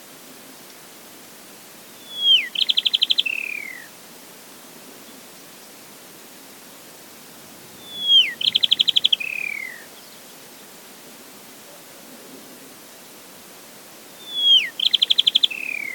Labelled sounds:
African Rock Pipit (Anthus crenatus)
- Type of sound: song